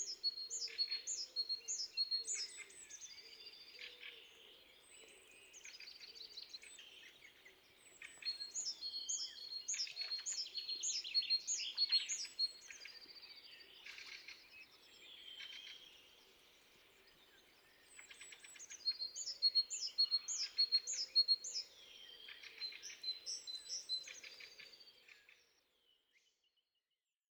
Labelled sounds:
Great Tit (Parus major)
- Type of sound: call